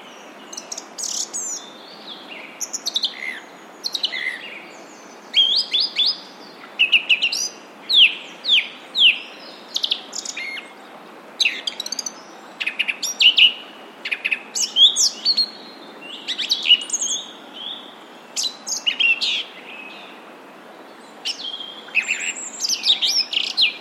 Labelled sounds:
Song Thrush (Turdus philomelos)
- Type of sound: song